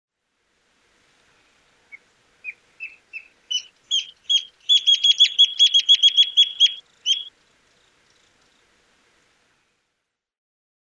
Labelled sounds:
Des Murs's Wiretail (Sylviorthorhynchus desmurii)
- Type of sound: song
- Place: Parque Nacional Lanin (Termas de Epulaufquen), Neuquen, Argentina
- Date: 2004-02-02